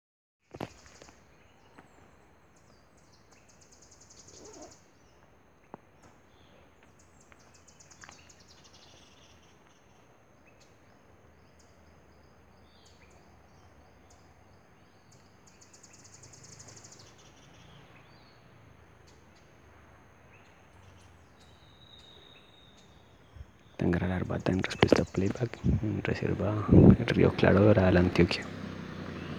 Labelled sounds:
Golden-hooded Tanager (Stilpnia larvata)
- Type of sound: song
- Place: Rio Claro reserve, San Francisco, Antioquia, Colombia
- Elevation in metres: 320
- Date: 2015-11-07 10:30